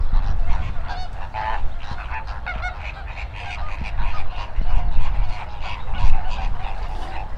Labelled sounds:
Greater Flamingo (Phoenicopterus roseus)
- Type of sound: call
- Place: Pont de Gau, Saintes-Maries-de-la-Mer, Bouches-du-Rhone, Provence-Alpes-Côte d'Azur, France
- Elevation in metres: 0
- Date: 2023-04-26 17:00